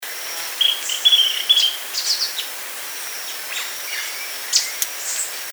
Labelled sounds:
Hangnest Tody-Tyrant (Hemitriccus nidipendulus)
- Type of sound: song
- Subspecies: paulistus
- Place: 6km north of Perequê, RJ, Brazil
- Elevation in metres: 50
- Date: 2005-05-16 12:00